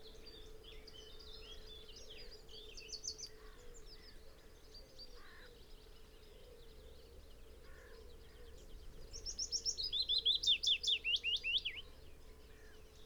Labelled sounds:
Willow Warbler (Phylloscopus trochilus)
- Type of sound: song
- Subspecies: trochilus
- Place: Ryedale District (near West Lutton), North Yorkshire, England, United Kingdom
- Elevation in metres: 90
- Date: 0202-05-07 07:38